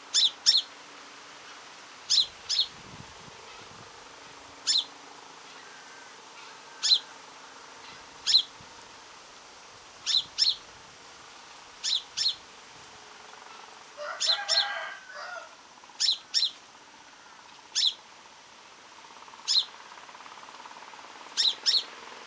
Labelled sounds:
Brown-throated Sunbird (Anthreptes malacensis)
- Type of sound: song